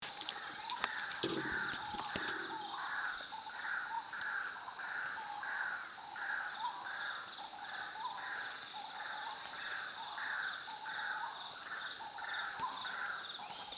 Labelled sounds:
White-breasted Waterhen (Amaurornis phoenicurus)
- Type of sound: call
- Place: Parambikulam Tiger Reserve, Palakkad, Kerala, India
- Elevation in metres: 500
- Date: 2015-01-24 06:15